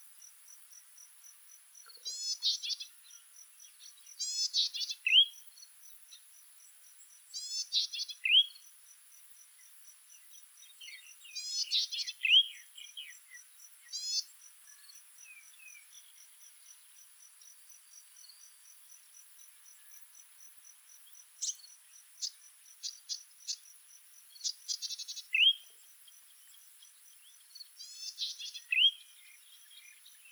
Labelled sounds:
Golden-headed Cisticola (Cisticola exilis)